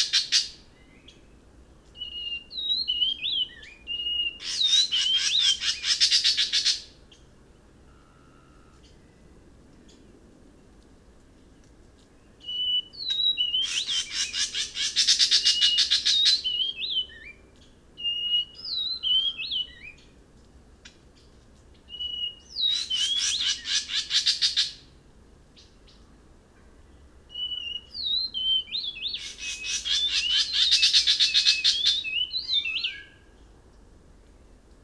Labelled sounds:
Red-throated Ant Tanager (Habia fuscicauda)
- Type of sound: call